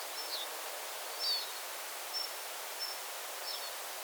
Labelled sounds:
Eurasian Siskin (Spinus spinus)
- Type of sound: call
- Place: Baikal Ringing Station, Tankhoy, Irkutsk, Russian Federation
- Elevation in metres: 440
- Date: 2018-05-15 08:07
- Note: Volume increase and high pass filter and filter used. Bird on migration - flyby